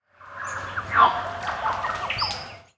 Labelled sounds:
Trumpet Manucode (Phonygammus keraudrenii)
- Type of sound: song
- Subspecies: gouldii
- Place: Coen River, Oyala Thumotang National Park, Queensland, Australia
- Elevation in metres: 80
- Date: 2018-08-31 07:00